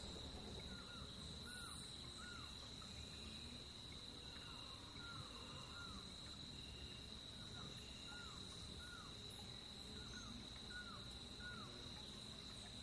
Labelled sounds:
Masked Trogon (Trogon personatus)
- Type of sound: call
- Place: La Cumbre, Valle del Cauca, Colombia
- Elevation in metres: 2000
- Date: 2023-06-07 06:43